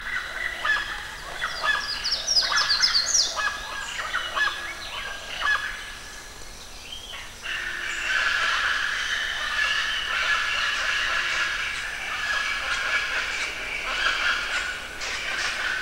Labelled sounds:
Plain Chachalaca (Ortalis vetula)